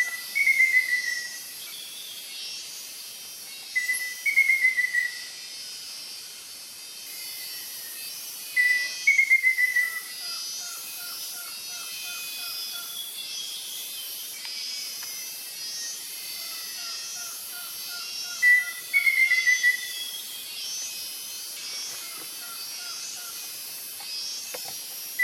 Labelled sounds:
Black-faced Antthrush (Formicarius analis)
- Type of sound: song